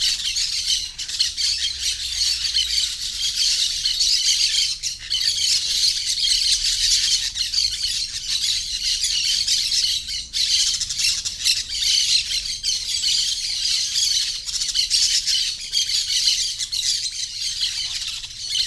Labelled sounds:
Yellow-chevroned Parakeet (Brotogeris chiriri)
- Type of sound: song